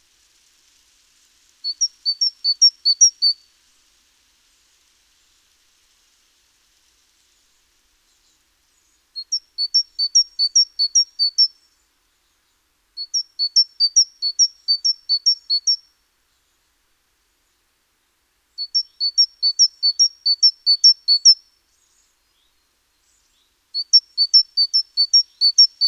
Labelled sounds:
Great Tit (Parus major)
- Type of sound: song